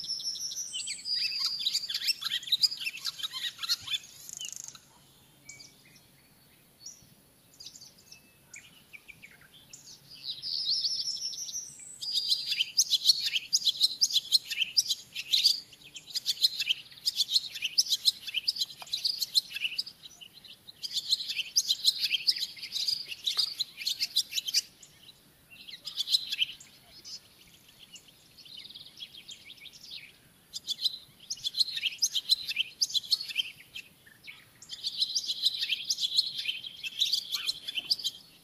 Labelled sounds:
Barn Swallow (Hirundo rustica)
- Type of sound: song